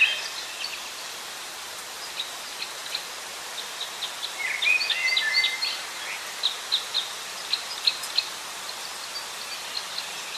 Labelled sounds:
Red Crossbill (Loxia curvirostra)